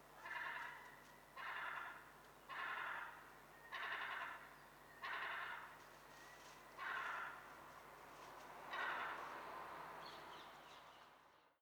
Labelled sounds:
European Herring Gull (Larus argentatus)